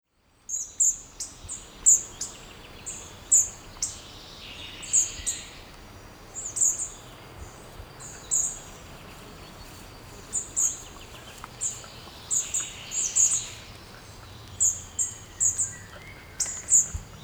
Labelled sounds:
Hawfinch (Coccothraustes coccothraustes)
- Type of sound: call
- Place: Naturpark Stromberg-Heuchelberg, Baden-Württemberg, Germany
- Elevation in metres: 360
- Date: 2015-05-31
- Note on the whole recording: Edge of forest, morning